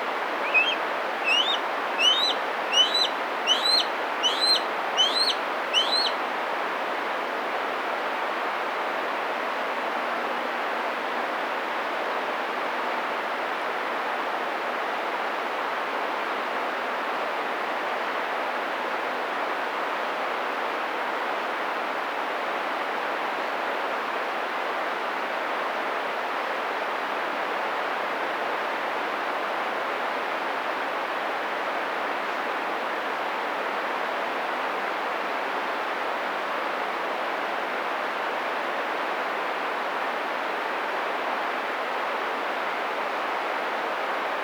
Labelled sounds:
Harris's Hawk (Parabuteo unicinctus)